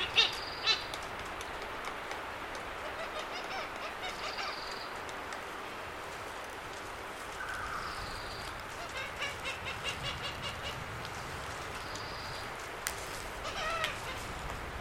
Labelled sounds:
Magellanic Woodpecker (Campephilus magellanicus)
- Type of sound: call